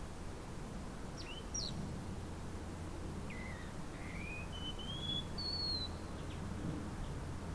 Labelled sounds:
Wallcreeper (Tichodroma muraria)
- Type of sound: song
- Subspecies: muraria
- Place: Bunker (near Üröm), Budapest, Budapest, Hungary
- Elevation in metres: 220
- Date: 2015-12-02 09:10
- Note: No modification. A Wallcreper was singing in an abandoned quarry, while searching for food on the rocks